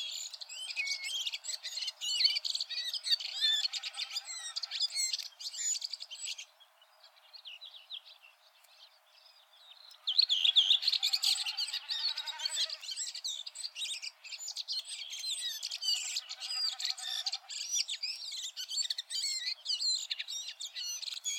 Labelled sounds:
Redwing (Turdus iliacus)
- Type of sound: song